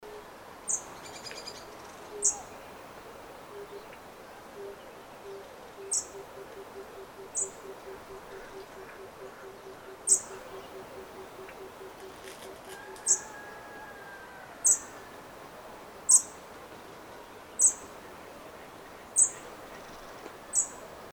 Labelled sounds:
Abyssinian Thrush (Turdus abyssinicus)
- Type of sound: call
- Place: Arsi, Oromia, Ethiopia
- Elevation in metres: 2000
- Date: 2015-01-22 07:25